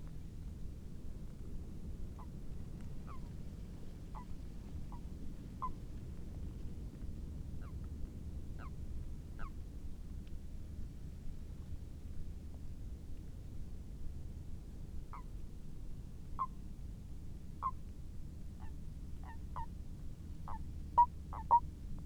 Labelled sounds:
Common Toad (Bufo bufo)
- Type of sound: advertisement call